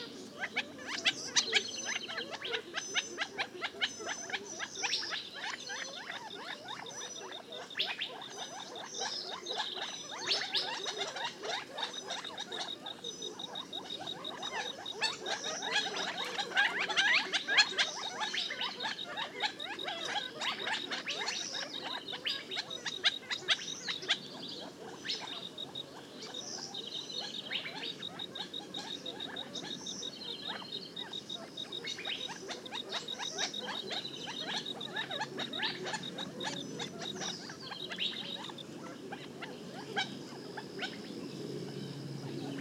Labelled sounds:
Gambel's Quail (Callipepla gambelii)